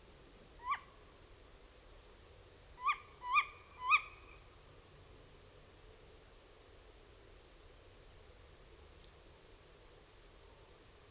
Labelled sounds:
Tawny Owl (Strix aluco)